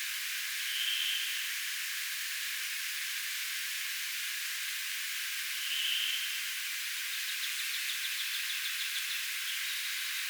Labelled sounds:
Brambling (Fringilla montifringilla)
- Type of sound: call